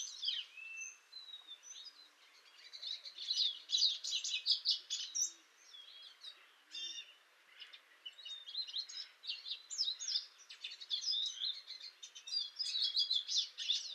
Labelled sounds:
Lesser Goldfinch (Spinus psaltria)
- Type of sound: song